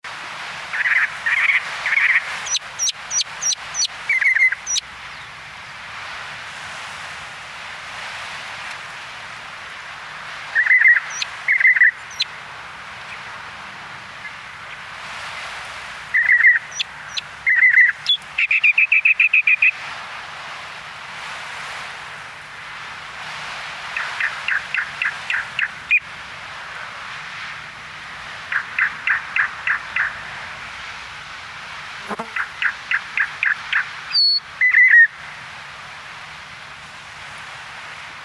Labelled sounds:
Patagonian Mockingbird (Mimus patagonicus)
- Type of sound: song
- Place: Laguna Nimez, Calafate, Santa Cruz, Argentina., Argentina
- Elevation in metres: 180
- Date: 2017-12-27 11:00
- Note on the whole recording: About 6ft away in a Calafate shrub near wetland